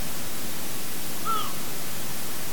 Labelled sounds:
Eurasian Bittern (Botaurus stellaris)
- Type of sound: nocturnal flight call
- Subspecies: stellaris
- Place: IJsselstein, IJsselstein, Utrecht, Netherlands
- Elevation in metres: 0
- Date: 2021-03-23 22:12
- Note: Is this an Eurasian Bittern? ID confirmed on facebook (Nocmig - Nocturnal bird migration by sound)